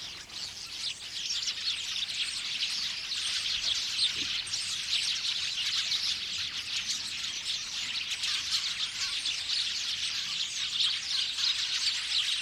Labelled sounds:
Eurasian Tree Sparrow (Passer montanus)